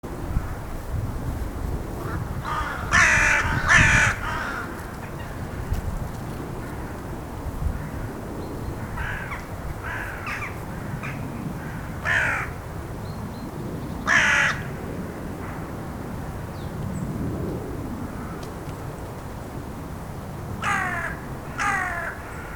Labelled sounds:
Hooded Crow (Corvus cornix)
- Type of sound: call
- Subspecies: cornix
- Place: Cheboksary, gorod Cheboksary, Республика Чувашская - Чувашия, Russian Federation
- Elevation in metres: 190
- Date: 2015-01-04 10:30